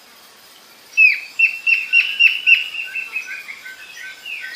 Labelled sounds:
Rondonia Warbling Antbird (Hypocnemis ochrogyna)
- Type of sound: song
- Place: Sinop, Cascalheiras - Mato Grosso, Brazil
- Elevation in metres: 340
- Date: 2022-09-19 11:27